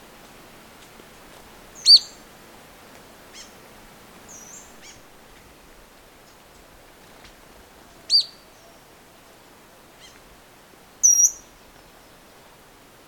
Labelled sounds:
Grey Elaenia (Myiopagis caniceps)
- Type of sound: call
- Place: Road to Remanso, Lençois, Lencois-BA, Bahia, Brazil
- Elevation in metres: 480
- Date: 2017-11-03 07:00